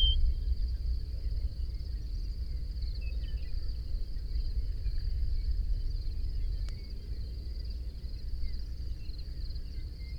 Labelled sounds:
Cassin's Sparrow (Peucaea cassinii)
- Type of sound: song